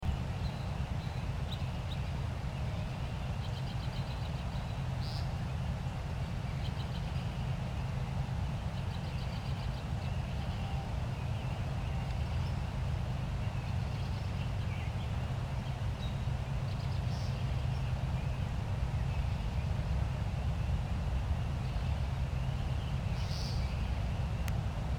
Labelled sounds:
American Woodcock (Scolopax minor)
- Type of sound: call
- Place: Oakville, Halton Regional Municipality, Ontario, Canada
- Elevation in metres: 140
- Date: 2016-03-15 19:30